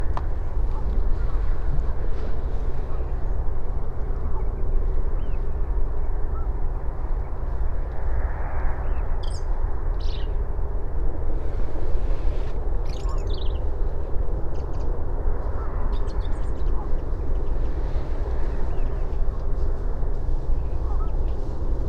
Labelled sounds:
Eurasian Wigeon (Mareca penelope)
- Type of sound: flight call
- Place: Laundry Lane (Brading Marsh RSPB), Isle of Wight, England, United Kingdom
- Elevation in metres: 0
- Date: 2021-11-29 14:30